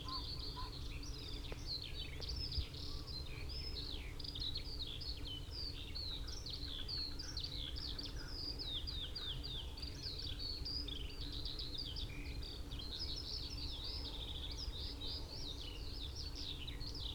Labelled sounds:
Eurasian Skylark (Alauda arvensis)
- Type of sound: call, song
- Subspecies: arvensis
- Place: Great Britain (near Helperthorpe), North Yorkshire, England, United Kingdom
- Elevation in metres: 80
- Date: 2019-03-22 06:53
- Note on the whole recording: Skylark song ... call ... not filtered ... SASS used as front line mic ... background noise ... taken from extended recording